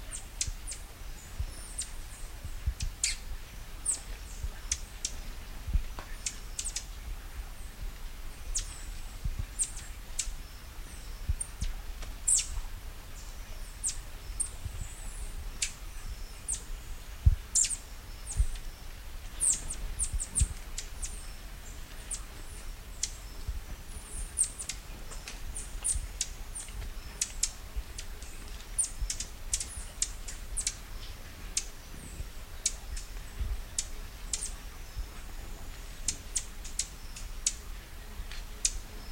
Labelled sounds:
Golden Tanager (Tangara arthus)
- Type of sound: song